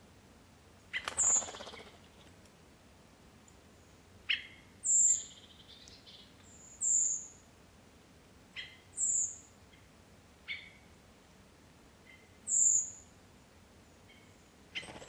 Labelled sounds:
Redwing (Turdus iliacus)